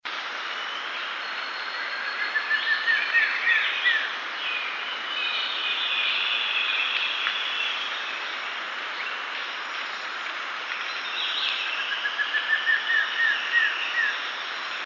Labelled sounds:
Greyish Mourner (Rhytipterna simplex)
- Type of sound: call
- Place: Rio Juruena, Parque Nacional do Juruena, Apiacás, Mato Grosso, Brazil
- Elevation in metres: 130
- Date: 2008-03-04 6:51
- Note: DCB 612-12a